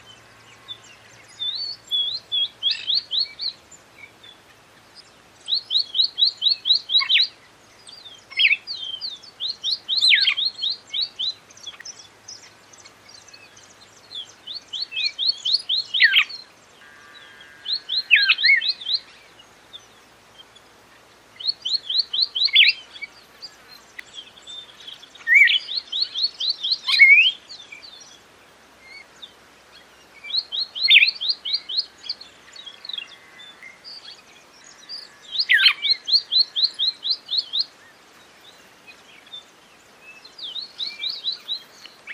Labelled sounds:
Masked Gnatcatcher (Polioptila dumicola)
- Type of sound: song
- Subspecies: dumicola
- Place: Parque Estadual do Esphinillo Barra do Quaraí, Brazil
- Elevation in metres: 70
- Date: 2021-11-04 18:10